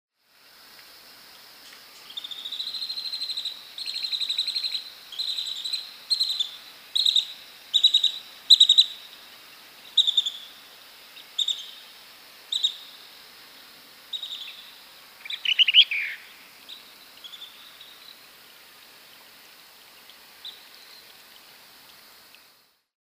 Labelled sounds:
Long-billed Dowitcher (Limnodromus scolopaceus)
- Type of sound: flight call, flight song
- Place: Estero Llano Grande SP, Weslaco, Hidalgo County, Texas, United States
- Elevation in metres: 20
- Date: 2017-12-17 06:42
- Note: too dark early morning to see